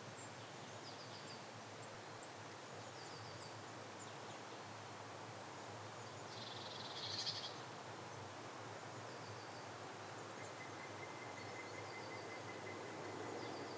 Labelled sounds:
Grey-headed Woodpecker (Picus canus)
- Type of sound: song